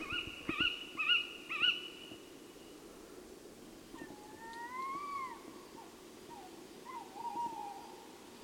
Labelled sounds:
Tawny Owl (Strix aluco)
- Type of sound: call
- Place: Jullouville, Manche, Normandie, France
- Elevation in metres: 100
- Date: 2022-06-15 23:00